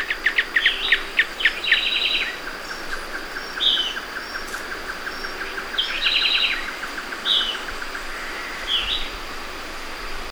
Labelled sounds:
Southern White-fringed Antwren (Formicivora grisea)
- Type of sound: canto